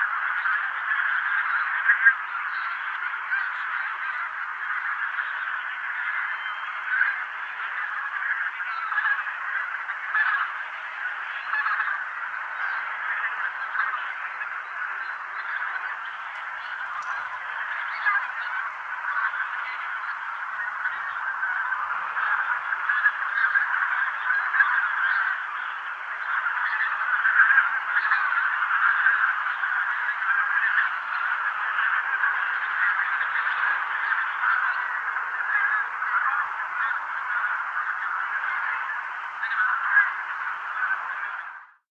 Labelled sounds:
Taiga Bean Goose (Anser fabalis)
- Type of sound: call